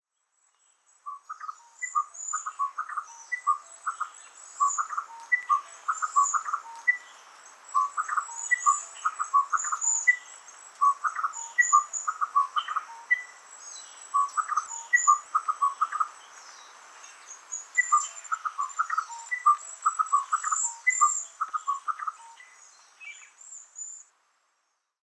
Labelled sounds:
Song Wren (Cyphorhinus phaeocephalus)
- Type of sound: song
- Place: Plantación trail, PN Soberiana, Panama
- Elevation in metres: 110
- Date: 2023-12-19 09:21